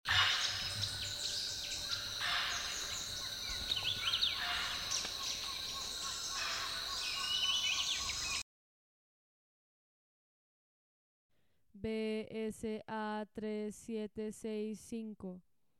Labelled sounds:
Southern Mealy Amazon (Amazona farinosa)
- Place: PNN Chiribiquete, mesay Alto, Colombia
- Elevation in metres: 350
- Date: 2000-01-01